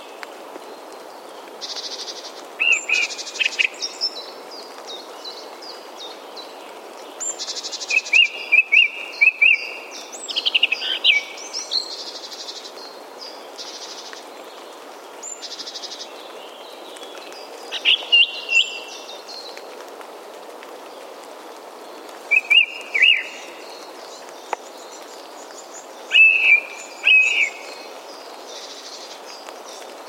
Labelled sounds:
Song Thrush (Turdus philomelos)
- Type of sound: song